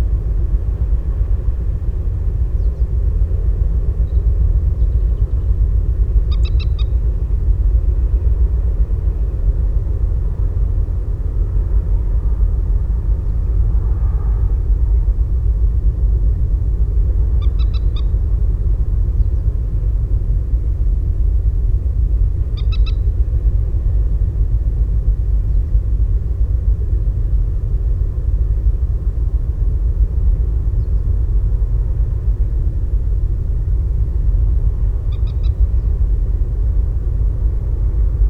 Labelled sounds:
Common Moorhen (Gallinula chloropus)
- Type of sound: nocturnal flight call